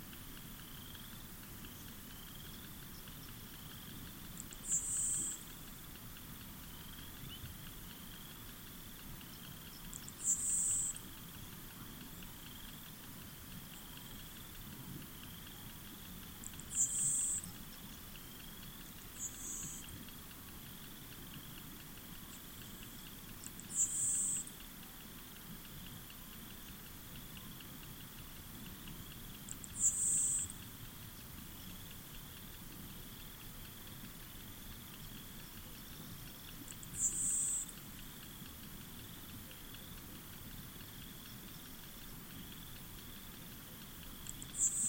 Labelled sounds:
Yellow Rail (Coturnicops noveboracensis)
- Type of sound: clicking